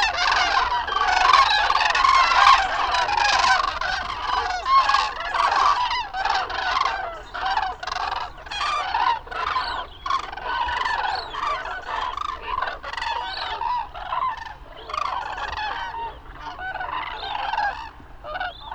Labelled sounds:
Common Crane (Grus grus)
- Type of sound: flight call